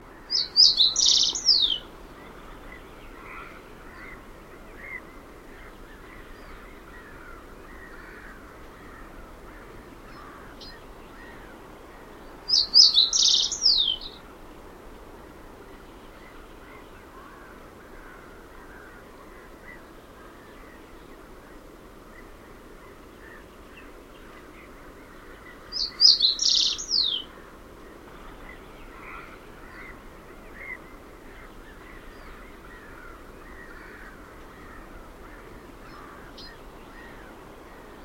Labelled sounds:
Common Reed Bunting (Emberiza schoeniclus)
- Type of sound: song
- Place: Äänekoski, Central Finland, Finland
- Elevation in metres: 110
- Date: 2007-04-22 07:00